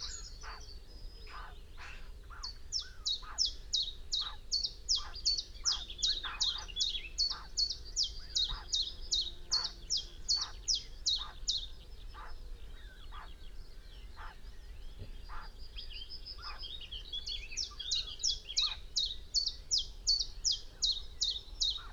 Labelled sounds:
Carrion Crow (Corvus corone)